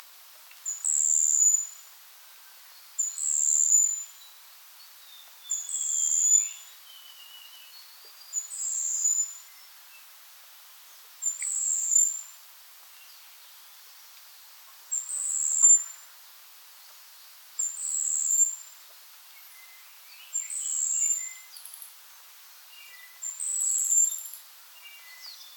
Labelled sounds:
Long-tailed Bush Warbler (Locustella caudata)
- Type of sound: song
- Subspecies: unicolor
- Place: Mt Apo, above Kidapawan City, Cotabato, Region XII, Philippines
- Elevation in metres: 1300
- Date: 2017-10-04 09:00
- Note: HiPass>1kHz, Ampli +15db, NR -8db